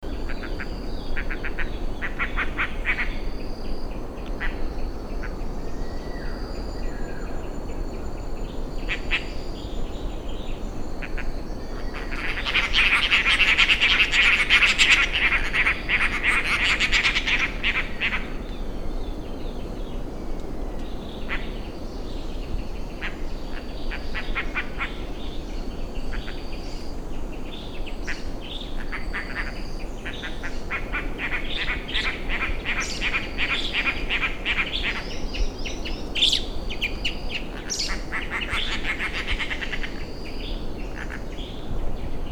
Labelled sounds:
Broad-billed Roller (Eurystomus glaucurus)
- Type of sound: call
- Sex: female, male
- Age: adult
- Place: Bobangira Forest, Madagascar
- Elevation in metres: 3
- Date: 2020-10-28 07:50